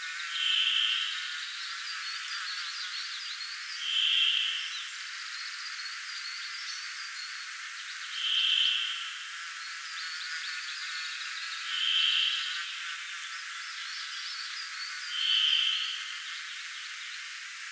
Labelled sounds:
Brambling (Fringilla montifringilla)
- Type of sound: call